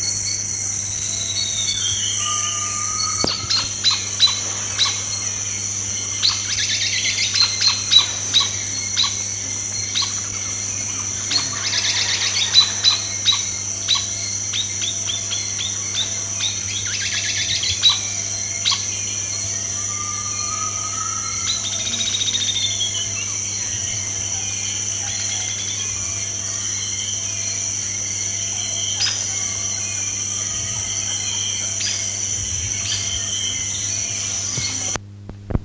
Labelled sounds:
Black-tailed Leaftosser (Sclerurus caudacutus)
- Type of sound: call
- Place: Cocha Cashu Biological Station, Manu National Park, Peru
- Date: 2001-09-28
- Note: Certainty: 90%. Response to playback. Bird approached on playback. series of calls and full song in response to pbk. Habitat: Evergreen lowland forest, Flood plain forest. Ref: CC11B737